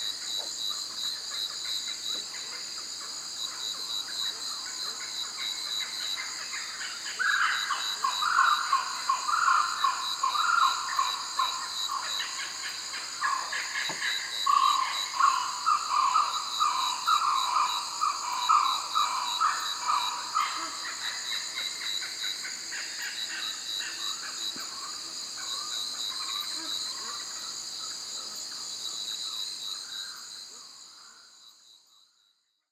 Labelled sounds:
Blue-winged Kookaburra (Dacelo leachii)
- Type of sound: song